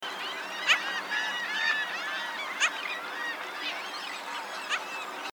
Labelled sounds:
Black Skimmer (Rynchops niger)
- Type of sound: flight call
- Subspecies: niger
- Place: Bahía la Ventosa, Salina Cruz, Oaxaca, Mexico
- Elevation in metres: 10
- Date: 2015-03-23 17:40